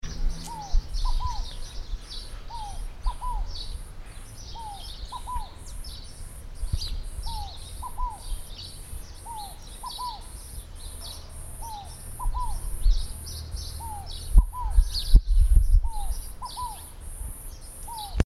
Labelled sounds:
Scaled Dove (Columbina squammata)
- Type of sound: call
- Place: Iporá, State of Goiás, Brazil
- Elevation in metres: 600
- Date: 2019-09-12 09:11
- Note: In a square with Erika C.S. Valadão (UEG/PPGAS Morrinhos) and Gabriela A.M. Franco